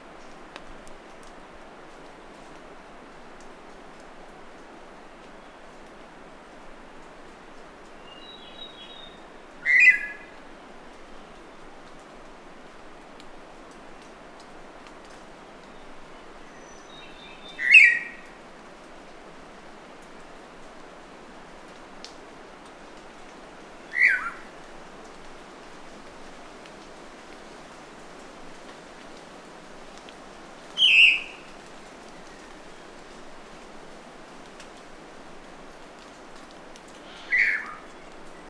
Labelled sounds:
Amami Thrush (Zoothera major)
- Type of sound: song